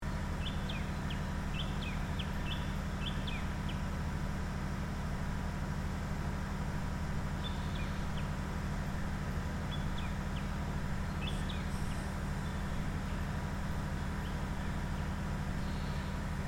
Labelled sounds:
Black-and-white Shrike-flycatcher (Bias musicus)
- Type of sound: call, song
- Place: Lobeke National Park, Headquarters, Mambele, Cameroon
- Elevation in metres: 550
- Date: 2019-03-15 08:30
- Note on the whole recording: I think that is a different individual as in the other recording but I saw it on forest interior on canopy near a small waterfall, almost 200 meters from the first point where I saw the pair. Recoridng distance was 30 meters